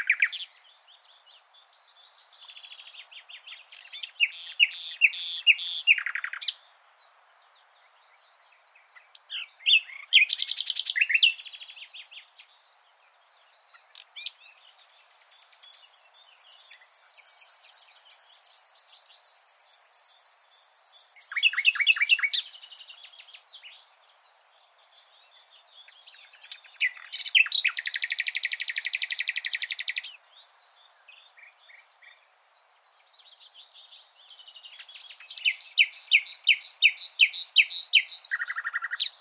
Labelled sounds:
Common Nightingale (Luscinia megarhynchos)
- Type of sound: song